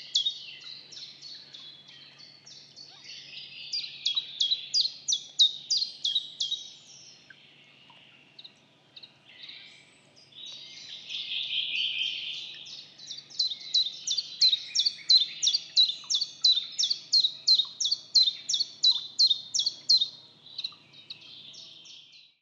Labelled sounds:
Common Chiffchaff (Phylloscopus collybita)
- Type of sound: song